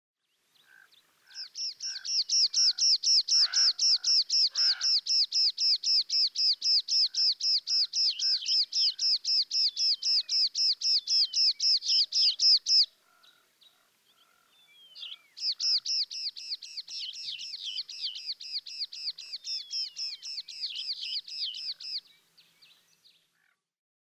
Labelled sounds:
Rufous-eared Warbler (Malcorus pectoralis)
- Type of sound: song
- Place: Akkerendam NR, Calvinia, Northern Cape, South Africa
- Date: 2017-09-22 07:00